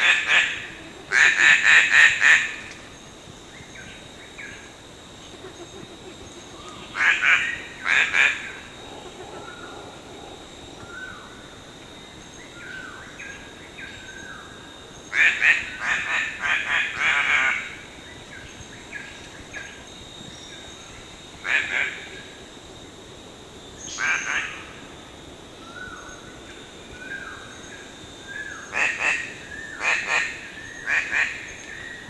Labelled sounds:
Palawan Crow (Corvus pusillus)
- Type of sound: flight call